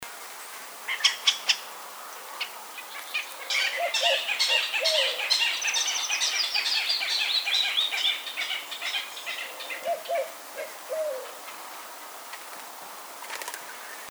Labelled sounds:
Grey-breasted Woodpecker (Melanerpes hypopolius)
- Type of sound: call
- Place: Oaxaca, El Yagul Ruins, Mexico
- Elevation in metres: 1700
- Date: 2015-01-26 10:00
- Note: Calls and duet after playback from a pair in candelabra cactus beside ruins parkinglot